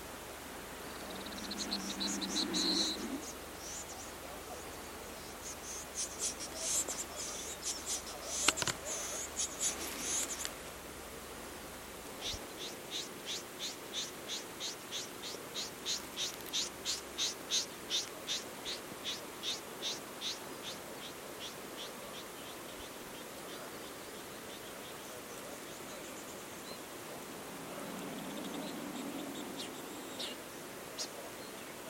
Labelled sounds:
Pin-tailed Snipe (Gallinago stenura)
- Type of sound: song